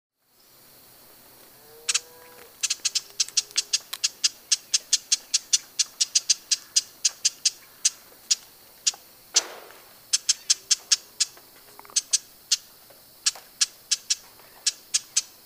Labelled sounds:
Ruby-crowned Kinglet (Corthylio calendula)
- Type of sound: call
- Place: River Lakes Conservation Area near Viera, Brevard Co, Florida, United States
- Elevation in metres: 0
- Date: 2019-01-08 07:48